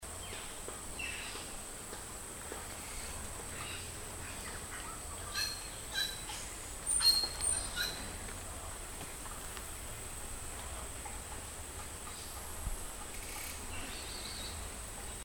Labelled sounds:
Giant Cowbird (Molothrus oryzivorus)
- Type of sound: call, subsong
- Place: Finca El Gomo/ Vd Samaritana - Piamonte, Cauca, Colombia
- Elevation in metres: 260
- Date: 2021-11-10 09:00